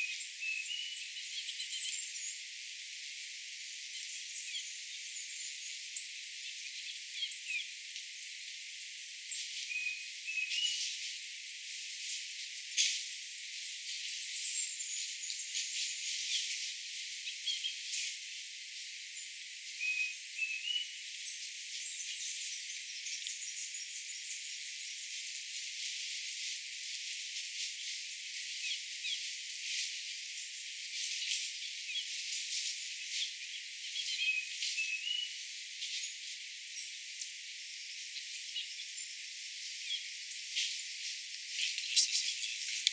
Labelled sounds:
Chestnut-breasted Chlorophonia (Chlorophonia pyrrhophrys)
- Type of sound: song